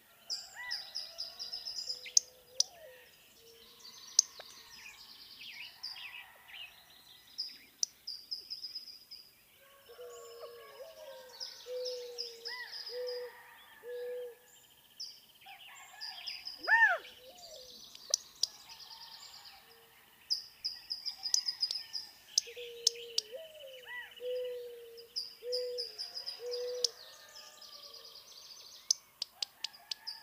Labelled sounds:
California Quail (Callipepla californica)